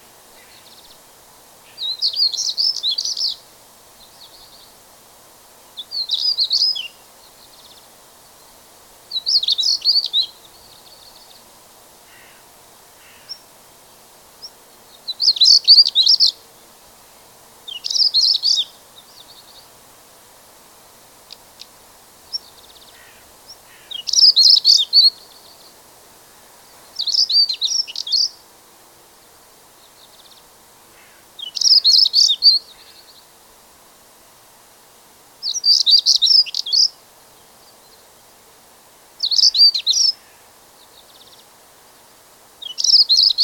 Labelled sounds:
European Stonechat (Saxicola rubicola)
- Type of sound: song